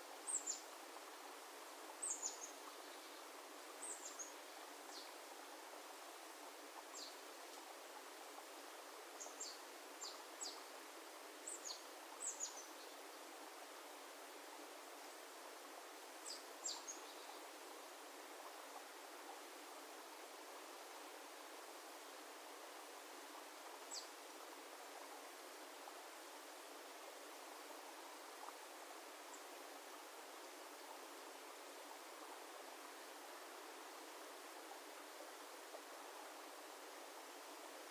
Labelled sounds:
Marsh Tit (Poecile palustris)
- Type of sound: call